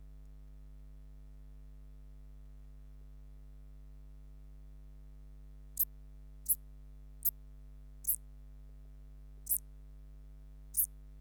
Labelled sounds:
Uvarov's Marbled Bush-cricket (Eupholidoptera uvarovi)
- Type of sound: calling song